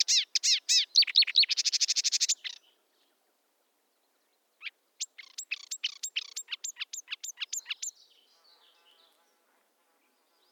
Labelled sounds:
Marsh Warbler (Acrocephalus palustris)
- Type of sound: song